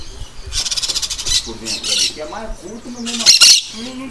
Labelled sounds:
Yellow-chevroned Parakeet (Brotogeris chiriri)
- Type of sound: song
- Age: adult
- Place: Fazenda São Miguel, Itajá, Goiás, Brazil
- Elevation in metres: 550
- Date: 2024-01-18 13:33
- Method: in the hand